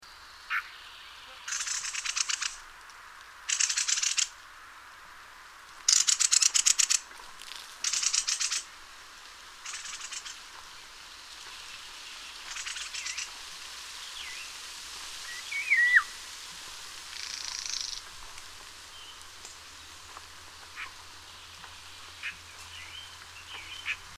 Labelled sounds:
Mistle Thrush (Turdus viscivorus)
- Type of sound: call, call of fledglings and adult
- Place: Forest by New Ader vilage (las w pobliżu wsi Olszewnica Nowa), Poland
- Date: 2012-05-23 18:30